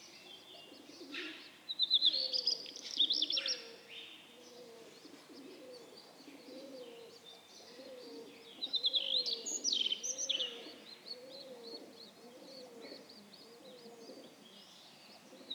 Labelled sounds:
Common Redstart (Phoenicurus phoenicurus)